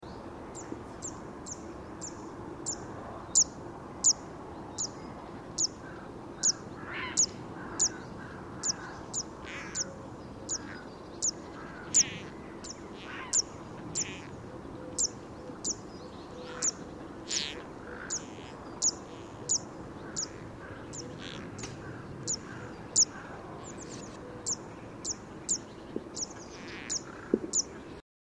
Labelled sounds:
Zitting Cisticola (Cisticola juncidis)
- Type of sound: song
- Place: Birieux, La Dombes, Ain, France
- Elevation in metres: 280
- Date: 2018-09-09 09:00